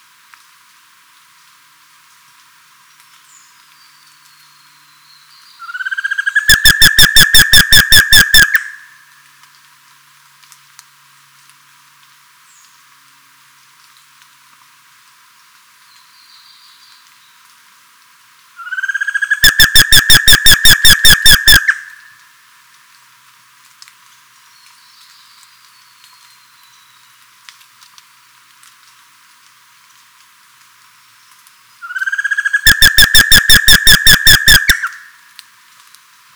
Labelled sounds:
Giant Antshrike (Batara cinerea)
- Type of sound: song